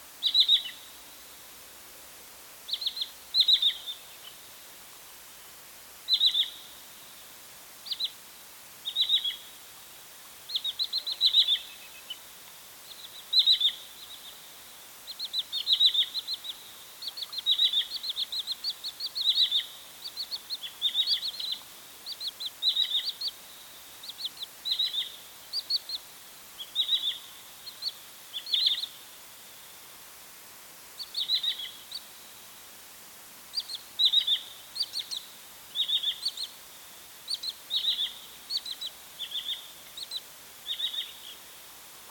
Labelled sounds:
Wood Sandpiper (Tringa glareola)